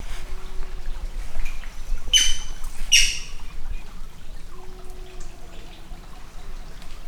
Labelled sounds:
Striated Heron (Butorides striata)
- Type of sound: flight call
- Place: Antsiranana Urban, Antsiranana Province, Madagascar
- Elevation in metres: 0
- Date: 2021-02-22 09:48